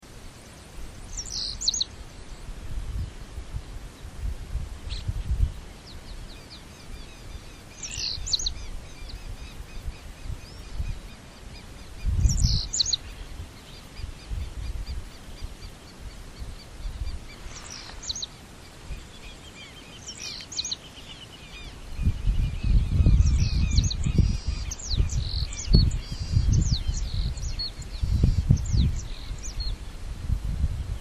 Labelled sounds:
Hellmayr's Pipit (Anthus hellmayri)
- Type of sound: song
- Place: Banhado do Maçarico region, Rio Grande, Rio Grande do Sul, Brazil
- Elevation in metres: 3
- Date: 2011-10-11 07:00